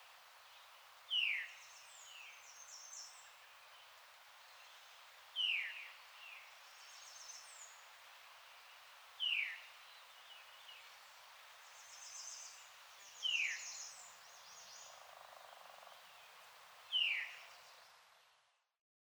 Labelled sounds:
Veery (Catharus fuscescens)
- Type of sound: call